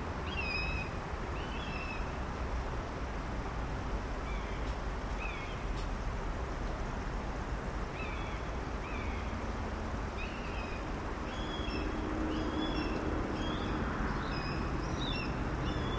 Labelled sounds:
Northern Goshawk (Accipiter gentilis)
- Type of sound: flight call